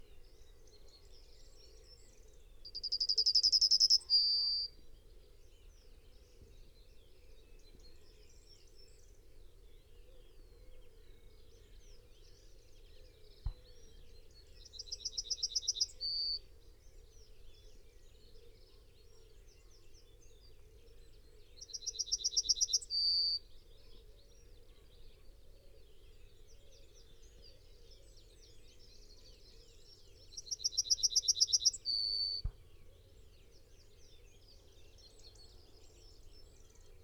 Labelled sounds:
Yellowhammer (Emberiza citrinella)
- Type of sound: song
- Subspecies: citrinella
- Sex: male
- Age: adult
- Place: Ryedale District (near Helperthorpe), North Yorkshire, England, United Kingdom
- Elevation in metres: 80
- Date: 2023-04-08 07:17